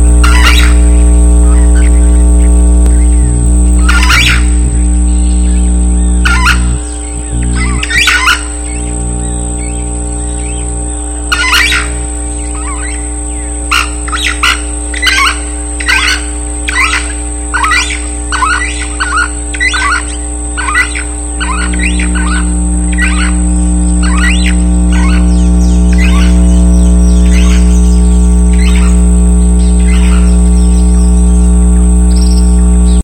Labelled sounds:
Northern Screamer (Chauna chavaria)
- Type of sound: song